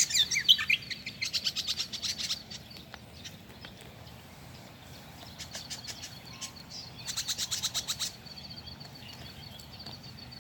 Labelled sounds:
Brown Honeyeater (Lichmera indistincta)
- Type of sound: dawn song